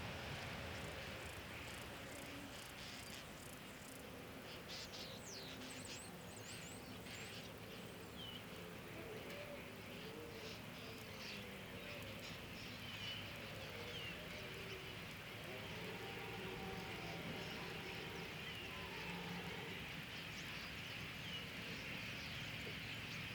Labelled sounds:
Common Starling (Sturnus vulgaris)